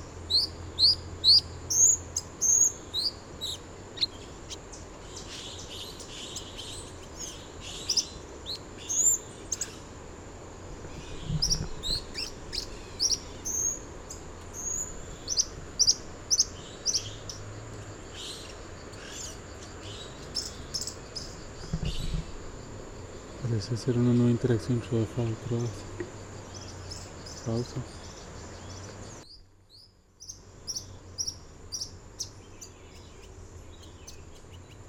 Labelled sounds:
Scaly-breasted Hummingbird (Phaeochroa cuvierii)
- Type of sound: song